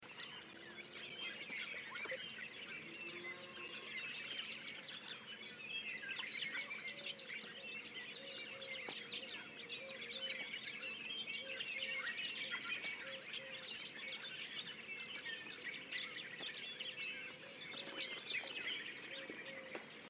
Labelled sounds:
California Towhee (Melozone crissalis)
- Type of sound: call
- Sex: male
- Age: adult
- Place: Sand Creek Road, Colusa County, California, United States
- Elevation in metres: 140
- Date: 2023-02-10 08:39